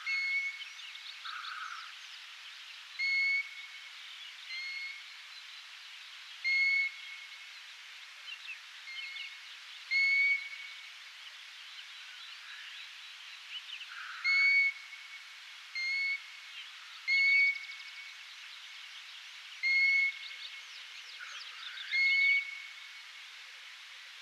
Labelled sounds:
European Golden Plover (Pluvialis apricaria)
- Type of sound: alarm call